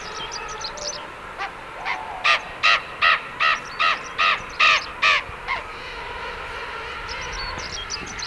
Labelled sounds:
Brown Skua (Stercorarius antarcticus)
- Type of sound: call
- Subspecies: lonnbergi
- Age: adult
- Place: Salisbury Plain, South Georgia, United Kingdom
- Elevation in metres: 0
- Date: 2015-12-24 12:00